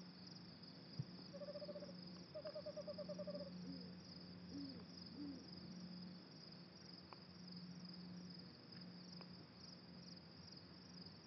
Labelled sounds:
Western Screech Owl (Megascops kennicottii)
- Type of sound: song